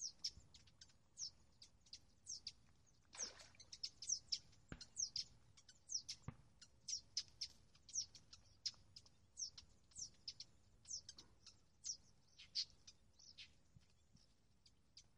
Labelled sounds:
Black-headed Weaver (Ploceus melanocephalus)